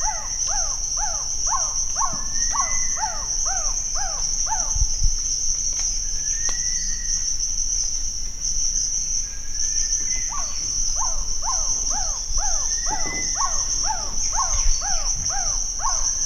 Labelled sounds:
Black-tailed Trogon (Trogon melanurus)
- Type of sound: song